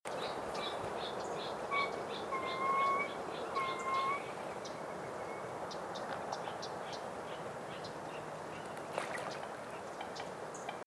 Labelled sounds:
Virginia Rail (Rallus limicola)
- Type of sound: call
- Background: Sora (Porzana carolina)
- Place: Tucson, Pima County, Arizona, United States
- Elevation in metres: 700
- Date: 2018-01-04 09:30
- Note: Urban wetlands, reclaimed water. Very reedy with cattails